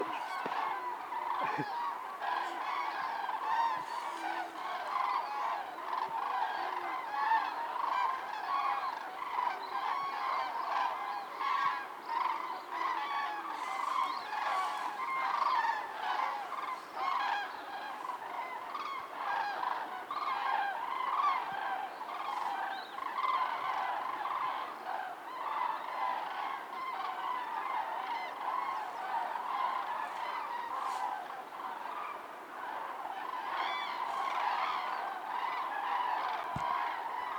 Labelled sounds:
Common Crane (Grus grus)
- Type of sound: call
- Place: puydarrieux, France
- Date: 2023-12-10 17:00